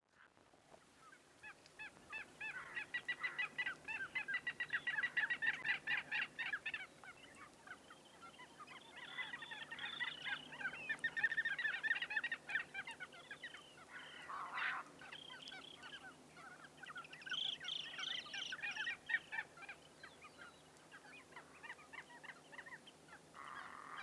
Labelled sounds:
Crab-plover (Dromas ardeola)
- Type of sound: call
- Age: adult
- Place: Bhalghelam Island, United Arab Emirates
- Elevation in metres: 0
- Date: 2021-04-03 10:00
- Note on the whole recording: Calls from four birds interacting with chattering calls; quite close as they fed on freshly exposed intertidal mud as the tide fell. Birds seen to stalk crabs on mud-flat and, when one bird caught somethings, others would chase the successful bird. Also Lesser Sand Plover giving trilling calls in background regularly and Western Reef Egret growling several times, for example at 0:24. Dunlin also audible in background